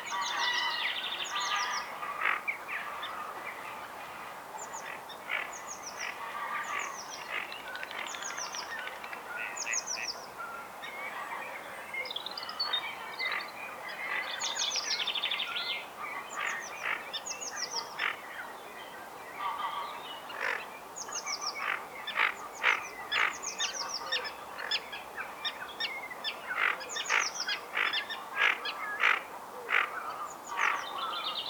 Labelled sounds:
Tufted Duck (Aythya fuligula)
- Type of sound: call